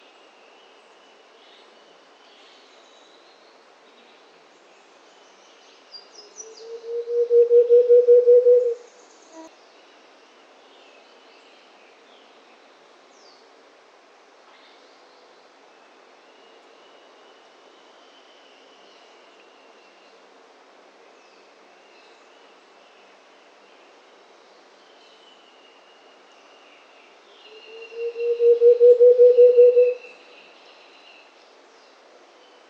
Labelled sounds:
Variegated Antpitta (Grallaria varia)
- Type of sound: song
- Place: Rio do Oeste, State of Santa Catarina, Brazil
- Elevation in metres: 440
- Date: 2021-10-13 09:00